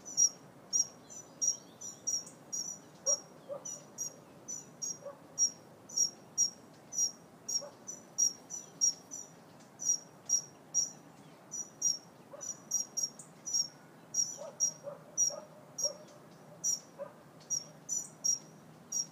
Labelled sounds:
Dunnock (Prunella modularis)
- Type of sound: call